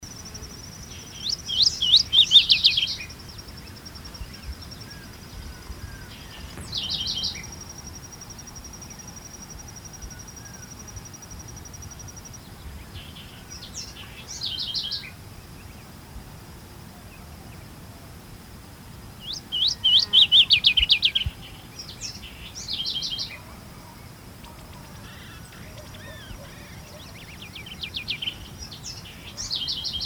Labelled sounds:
Black-lored Yellowthroat (Geothlypis auricularis)
- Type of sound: song
- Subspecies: auricularis
- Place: Azuay: upper Yunguilla Valley, Ecuador
- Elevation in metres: 1650
- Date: 2008-03-01 10:30